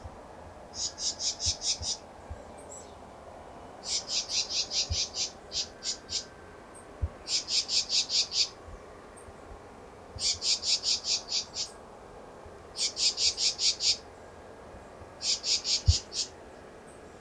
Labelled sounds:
Grey-eyed Greenlet (Hylophilus amaurocephalus)
- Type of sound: call
- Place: Águas de Santa Bárbara, Águas de Santa Bárbara, São Paulo, Brazil
- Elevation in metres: 550
- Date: 2018-06-13 16:30